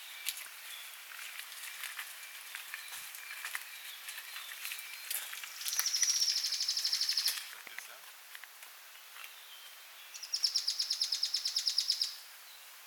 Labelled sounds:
Yellowhead (Mohoua ochrocephala)
- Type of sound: call
- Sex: male
- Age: adult
- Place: Oban, Southland District, Southland, New Zealand
- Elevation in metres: 30
- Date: 2022-12-12 16:00
- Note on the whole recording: Natural vocalizations from male Yellowhead giving a territorial call from nearby tree